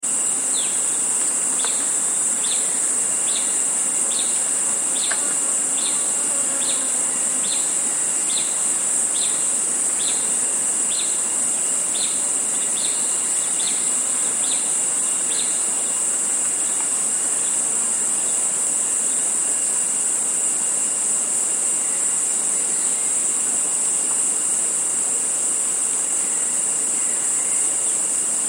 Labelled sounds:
Least Honeyguide (Indicator exilis)
- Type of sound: song
- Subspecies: exilis
- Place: Bobiri Butterfly Reserve, Ghana
- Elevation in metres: 220
- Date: 2014-03-07 11:00
- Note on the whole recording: Singing next to individual in recording XC169685